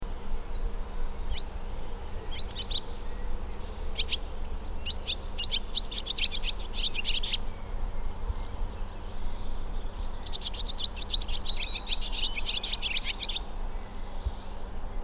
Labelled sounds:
Barn Swallow (Hirundo rustica)
- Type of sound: song
- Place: Tleń, Kujawsko-Pomorskie Voivodeship, Poland
- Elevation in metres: 80
- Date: 2014-05-30 07:00
- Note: habitat: urban area behaviour: two birds sitting on cables